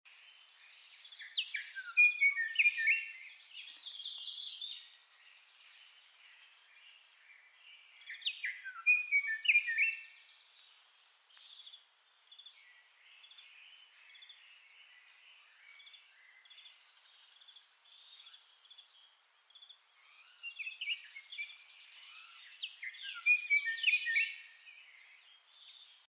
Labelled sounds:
Scott's Oriole (Icterus parisorum)
- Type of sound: song
- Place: South Fork Cave Creek Canyon, Chiricahua Mountains, Cochise County, Arizona, United States
- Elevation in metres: 1600
- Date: 2013-05-28 07:07